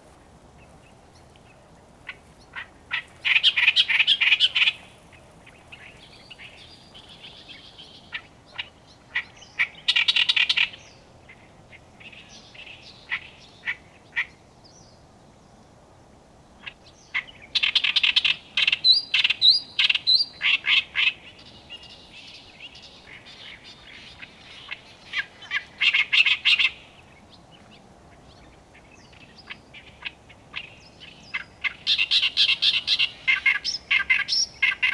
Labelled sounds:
Clamorous Reed Warbler (Acrocephalus stentoreus)
- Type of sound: song